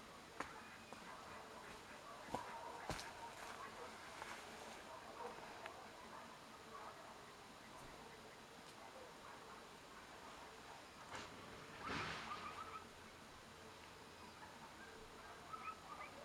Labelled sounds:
Long-eared Owl (Asio otus)
- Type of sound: call